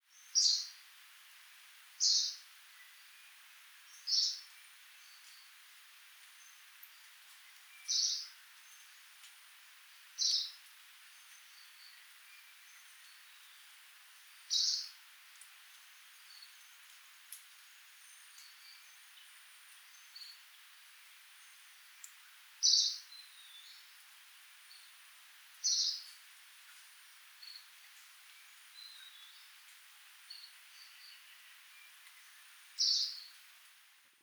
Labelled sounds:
Two-barred Warbler (Phylloscopus plumbeitarsus)
- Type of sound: call
- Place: Phou Phanang (SW slope), Vientiane Prefecture, Laos
- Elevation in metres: 300
- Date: 2021-10-31 08:45